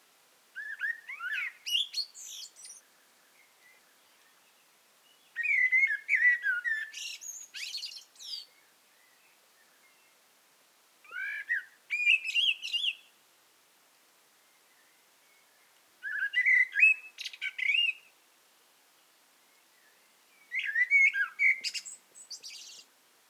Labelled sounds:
Common Blackbird (Turdus merula)
- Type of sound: song
- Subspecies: merula
- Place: Chaussy, Val-d'Oise, Île-de-France, France
- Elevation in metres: 150
- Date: 2019-06-30 18:00
- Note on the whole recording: Bird singing from ivy in the ruins of an old chapel, amidst mixed farming fields. Distance: <5m Equipment: Tascam DR-100mkIII + Sennheiser ME66/K6 + Rycote Super Softie Edits: -6dB high-pass filter at 900Hz